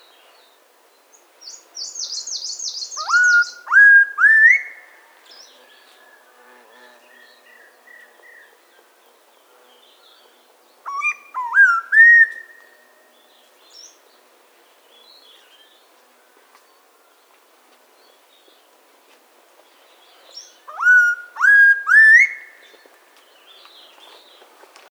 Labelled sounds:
Spotted Laughingthrush (Ianthocincla ocellata)
- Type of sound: song